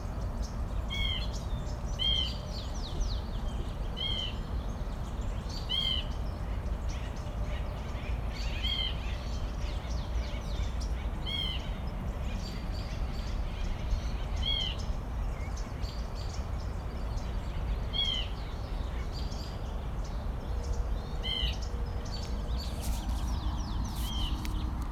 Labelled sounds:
White-breasted Nuthatch (Sitta carolinensis)
- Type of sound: call
- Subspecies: aculeata
- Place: Griffith Park (near Los Angeles), Los Angeles County, California, United States
- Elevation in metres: 300
- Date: 2023-02-21 12:30